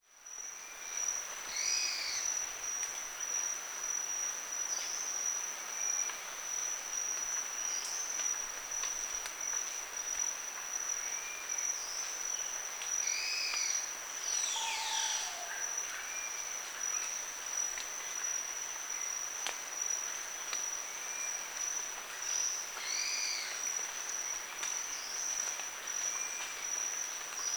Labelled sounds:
Pale-eyed Pygmy Tyrant (Atalotriccus pilaris)
- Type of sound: song
- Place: Finca La Envidia, Vereda Puna Puna, Tame, Arauca, Colombia
- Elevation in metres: 305
- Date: 2015-04-03 06:47